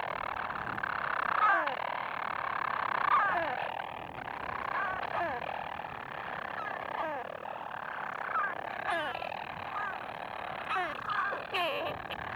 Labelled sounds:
European Storm Petrel (Hydrobates pelagicus)
- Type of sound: song